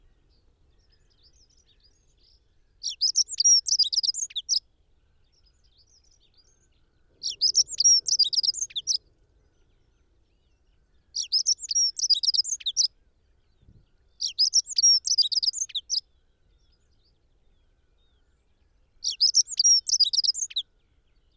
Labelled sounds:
Dunnock (Prunella modularis)
- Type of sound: song
- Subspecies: modularis
- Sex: male
- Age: adult
- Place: Ryedale District (near Helperthorpe), North Yorkshire, England, United Kingdom
- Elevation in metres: 90
- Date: 2020-04-01 07:11
- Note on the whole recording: Dunnock song ... dpa 4060s in parabolic to MixPre3 ... not filtered ... background noise